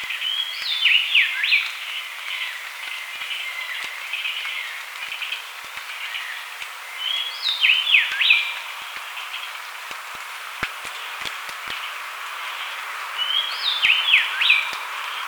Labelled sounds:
Spot-breasted Wren (Pheugopedius maculipectus)
- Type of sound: song